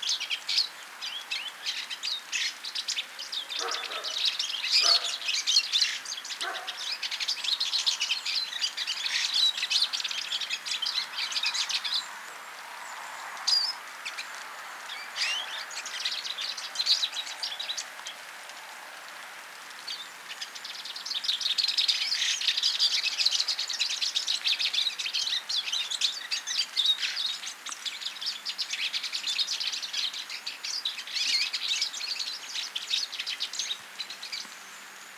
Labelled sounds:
Black-chinned Siskin (Spinus barbatus)